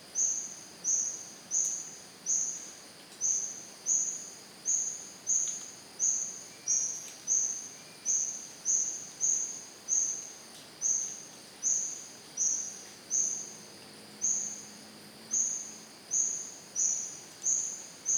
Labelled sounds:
Rufous Fantail (Rhipidura rufifrons)